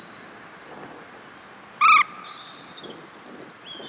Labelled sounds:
Common Moorhen (Gallinula chloropus)
- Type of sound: call
- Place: Gif-sur-Yvette, Essonne, Île-de-France, France
- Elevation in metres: 70
- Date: 2020-03-01 19:30